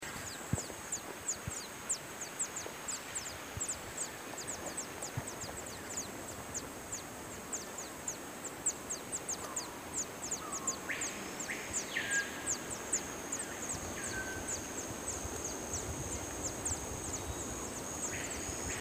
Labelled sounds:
Band-rumped Swift (Chaetura spinicaudus)
- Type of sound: flight call
- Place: Atta Canopy Walkway Lodge, Guyana
- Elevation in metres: 90
- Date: 2014-01-30 16:30